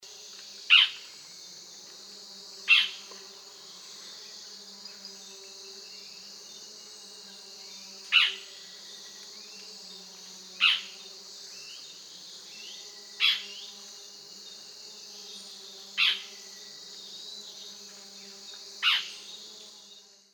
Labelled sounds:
Blackish Antbird (Cercomacroides nigrescens)
- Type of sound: call
- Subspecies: approximans
- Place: Borba, Amazonas, Brazil
- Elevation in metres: 30
- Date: 2004-08-14 07:39
- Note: Low vegetation beside road in terra firme forest